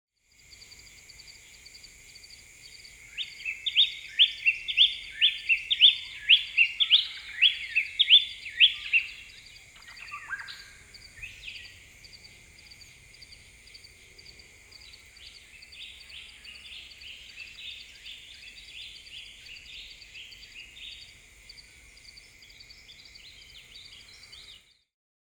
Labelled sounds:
Macleay's Honeyeater (Xanthotis macleayanus)
- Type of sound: song
- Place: Julatten, Mareeba Shire, Queensland, Australia
- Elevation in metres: 440
- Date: 2020-01-13 18:00